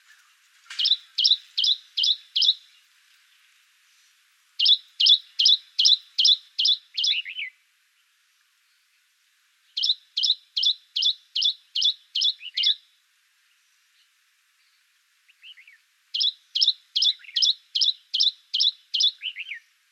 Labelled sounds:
Hill Prinia (Prinia superciliaris)
- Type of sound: song
- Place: Mae Wong, Kumpangpet, Thailand
- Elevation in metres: 1300
- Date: 2015-02-14 11:00